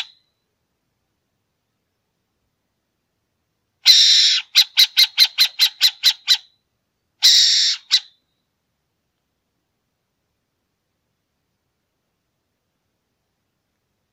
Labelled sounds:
Burrowing Owl (Athene cunicularia)